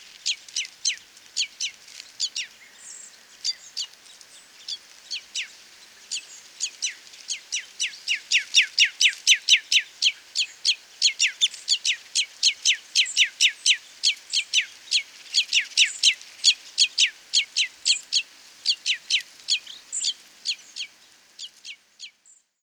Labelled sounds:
Parrot Crossbill (Loxia pytyopsittacus)
- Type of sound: begging call